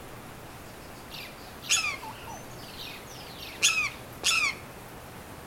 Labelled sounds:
Brown Jay (Psilorhinus morio)
- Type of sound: call
- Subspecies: cyanogenys
- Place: Hotel Quelitales Cartago, Costa Rica
- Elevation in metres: 1250
- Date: 2020-03-10 09:30